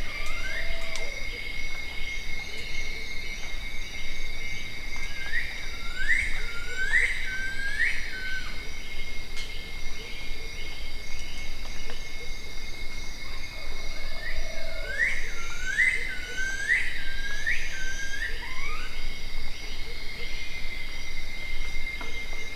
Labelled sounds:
Northern Barred Woodcreeper (Dendrocolaptes sanctithomae)
- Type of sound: song